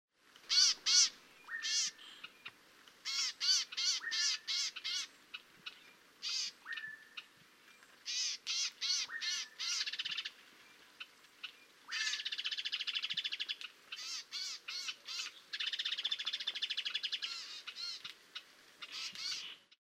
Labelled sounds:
Eastern Violet-backed Sunbird (Anthreptes orientalis)
- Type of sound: call
- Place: Negele - Yabello road, Ethiopia
- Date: 2015-12-14 12:00